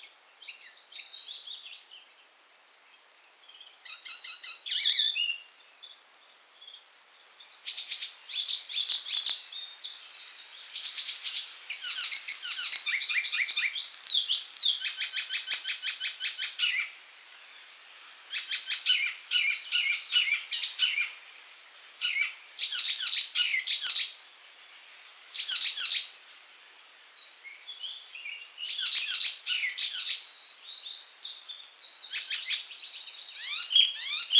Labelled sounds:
Icterine Warbler (Hippolais icterina)